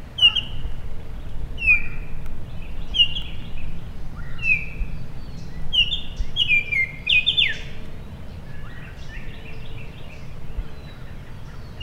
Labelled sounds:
Baltimore Oriole (Icterus galbula)
- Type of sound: song